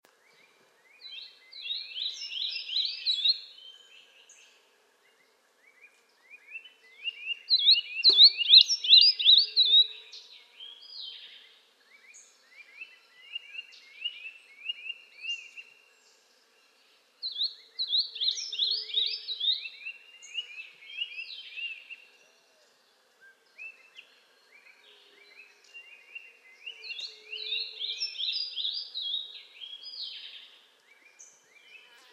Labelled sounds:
Red-breasted Chat (Granatellus venustus)
- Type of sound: song
- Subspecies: venustus
- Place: Pichilingue Road, Sinaloa, Mexico
- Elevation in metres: 200
- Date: 2019-04-18 08:32
- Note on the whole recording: Individual no 2 recorded here, 2nd recording of it, the first XC497407 and the third (best) XC497410; interval shortened at 1:58